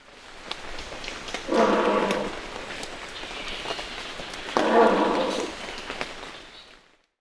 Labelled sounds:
Great Hornbill (Buceros bicornis)
- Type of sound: call
- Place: KM 16-18, Kaengkrachan NP, Thailand
- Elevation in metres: 380
- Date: 2014-12-03 07:00